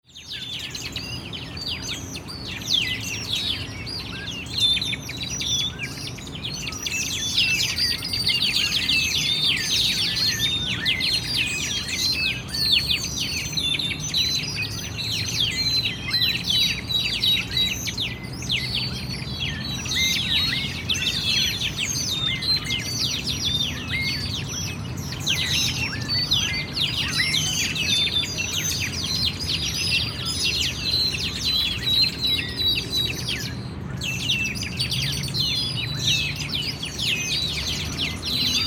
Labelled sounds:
Scrub Blackbird (Dives warczewiczi)
- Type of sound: call, song
- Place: Guayaquil, Guayas, Ecuador
- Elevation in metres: 10
- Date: 2012-10-22 17:30
- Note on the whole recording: Smooth low-pass filtering (80Hz) for traffic